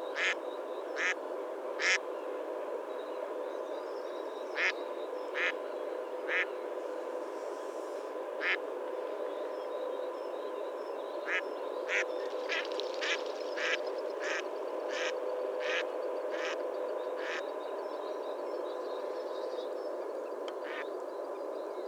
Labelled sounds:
Mallard (Anas platyrhynchos)